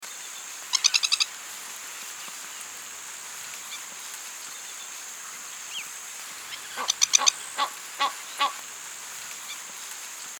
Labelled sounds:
Long-toed Lapwing (Vanellus crassirostris)
- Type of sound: call
- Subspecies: crassirostris
- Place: Lake Manyara National Park, road loop to lake, Babati, Arusha, Tanzania
- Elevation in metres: 950
- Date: 2017-10-31 10:05